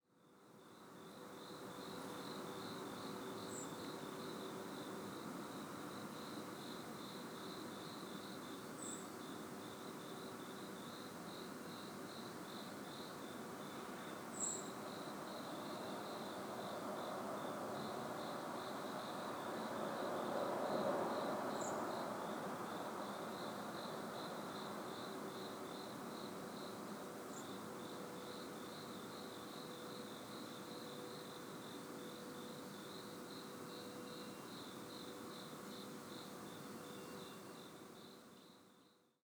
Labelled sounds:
Pale Thrush (Turdus pallidus)
- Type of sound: call, nocturnal flight call
- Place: Tianlin Community, Shanghai, China
- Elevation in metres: 10
- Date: 2022-10-29 04:26